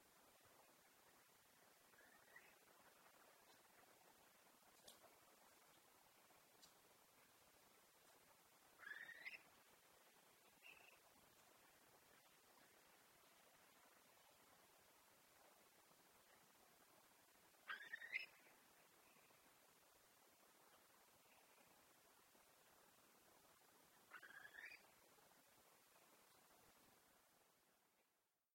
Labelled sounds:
Eurasian Curlew (Numenius arquata)
- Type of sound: flight call
- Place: La Faute-sur-Mer, Vendée, Pays de la Loire, France
- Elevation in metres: 0
- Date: 2021-01-03 09:30